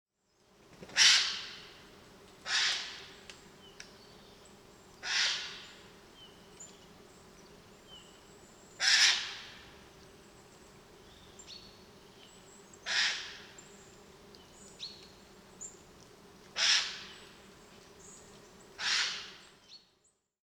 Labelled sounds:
Eurasian Jay (Garrulus glandarius)
- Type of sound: call
- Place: Sainte-Colombe-sur-Guette, Aude, Occitanie, France
- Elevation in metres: 1300
- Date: 2022-10-30 17:05
- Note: ls12 + stereo esm aom5024